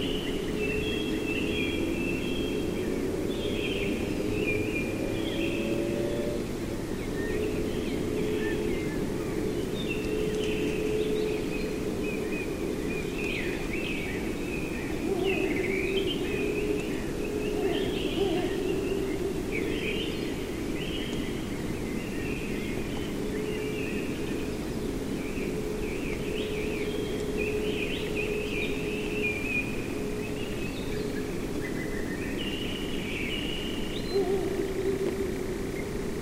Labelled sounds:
Ural Owl (Strix uralensis)